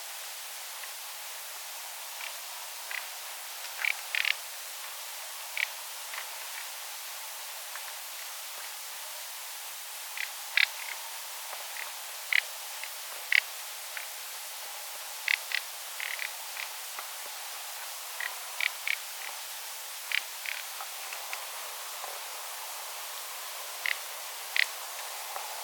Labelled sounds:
Little Bustard (Tetrax tetrax)
- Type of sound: song